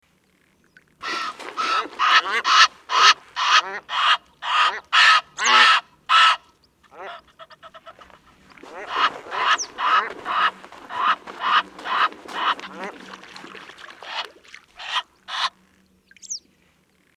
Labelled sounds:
Egyptian Goose (Alopochen aegyptiaca)
- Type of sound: call
- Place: Lake Beseka, Ethiopia
- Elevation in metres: 950
- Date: 2014-12-27 08:00
- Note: calls from a pair of birds given in alarm as I walked towards them. While calling the birds were sitting at the edge of the lake, but afterwards they began to swim away from me